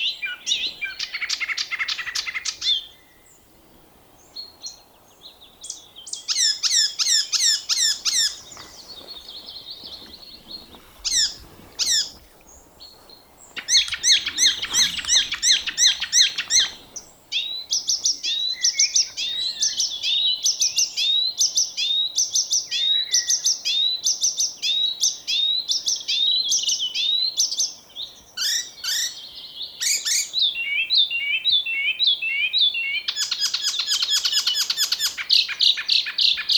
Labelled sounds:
Icterine Warbler (Hippolais icterina)
- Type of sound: song